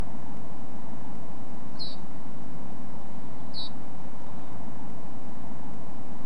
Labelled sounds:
Common Reed Bunting (Emberiza schoeniclus)
- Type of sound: flight call
- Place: Ballyvoge, Cork, County Cork, Ireland
- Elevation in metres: 50
- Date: 2021-10-02 08:00